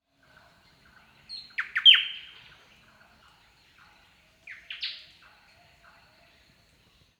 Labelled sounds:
White-browed Robin (Poecilodryas superciliosa)
- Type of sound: song
- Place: Coen River, Oyala Thumotang National Park, Queensland, Australia
- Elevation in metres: 80
- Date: 2018-08-31 05:30